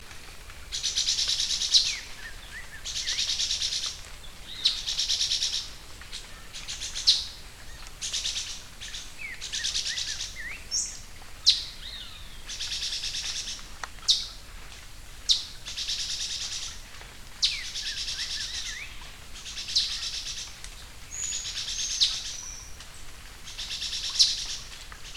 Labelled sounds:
Chestnut-bellied Euphonia (Euphonia pectoralis)
- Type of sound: call
- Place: Ubatuba - Folha Seca road, Sao Paulo, Brazil
- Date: 2004-07-23 09:30
- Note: ID certainty 100%. (Archiv. tape 322 side A track 14 seq. A)